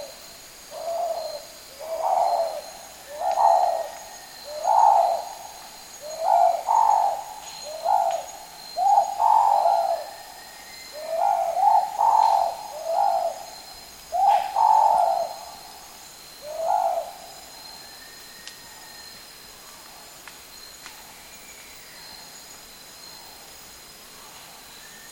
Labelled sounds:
Ochre-bellied Boobook (Ninox ochracea)
- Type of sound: song